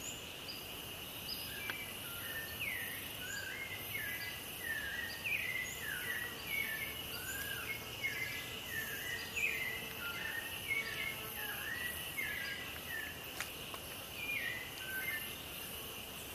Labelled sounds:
White-necked Thrush (Turdus albicollis)
- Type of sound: song
- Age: adult
- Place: PN Iguacu, Parana state, Brazil
- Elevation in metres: 220
- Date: 2023-11-21 10:05
- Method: in the hand